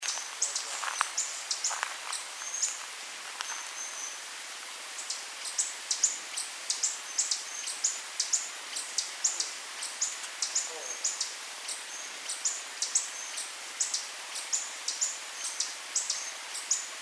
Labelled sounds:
Mexican Violetear (Colibri thalassinus)
- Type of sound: song
- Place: Rio Verde, above Teotitlan, Oaxaca, Mexico
- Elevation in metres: 2300
- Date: 2015-01-25 13:30